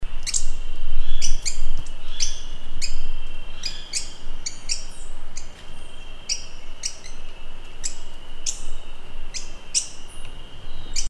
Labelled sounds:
White-lored Warbler (Myiothlypis conspicillata)
- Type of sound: call
- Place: RNA El Dorado, Sierra de Santa Marta, Magdalena, Colombia
- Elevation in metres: 2000
- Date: 2007-08-25 07:00